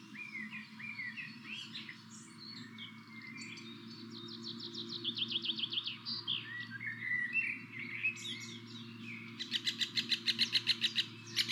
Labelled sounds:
Great Spotted Woodpecker (Dendrocopos major)
- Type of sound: call
- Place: Bobingen / Schwettinger -in Bayern, Germany
- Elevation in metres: 516
- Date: 2022-04-13
- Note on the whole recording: " antagonistic call" -- sound-was-trapped .. in my attic-room in kursana from 5,15 a.m. first wake up of birds ... till about 14,30 p.m. MEZ. the birds are perched in a tree-margin infront of my window. -- here i upload as first 3 soundscapes ....the first 4 1/2 hours ... herein is to hear a kitchen exhaust pipe beneath my window with its sound .. and also our daily food-suplyment with truck and car at our kitchen in this back-house garden. at around highnoon till 13,00 p.m. i made a short walk in my nearer residential-living area. -- these some cuts are recorded with my live comments of the recording situation. -- back home then in my attic-living-room i did again short some cuts from my window to the tree-line in our backhouse-garden. ...date/time now: Wendsday --12,00 a.m. - 14,00 p.m. MEZ place: ( KUSAdomizyRoo-home-SESSI-oddZz-03 ) here: .. a short walk outdoor now. .... mowing sound strong to hear. .. i hope these somtimes unconventional XC-ids are not too odd for you. ... all ids from this unconventional session 13.04.22 hear here . the sound was recorded with Zoom h1N recorder ... filtered with audacity very carefully .. but well in e.g. noise reduction and keeping the bird-voice originaly. many thanks for hearing!